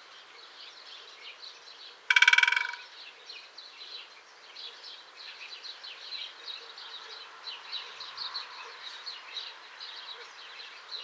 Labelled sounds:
Great Spotted Woodpecker (Dendrocopos major)
- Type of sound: drumming